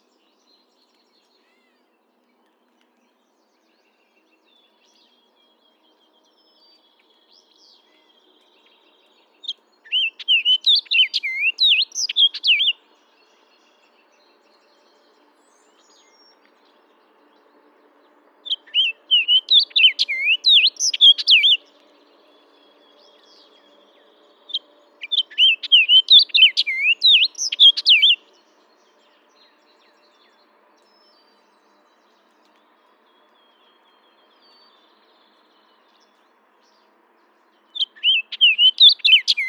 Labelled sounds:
Orchard Oriole (Icterus spurius)
- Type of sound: song